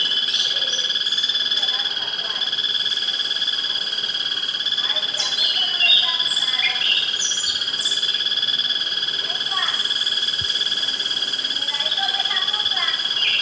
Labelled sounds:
Santa Marta Tapaculo (Scytalopus sanctaemartae)
- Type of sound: song